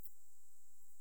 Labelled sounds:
Dark Bush-cricket (Pholidoptera griseoaptera)
- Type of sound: calling song
- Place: Vaals, Vijlen, Groenenweg, Netherlands
- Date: 2017-09-17 00:00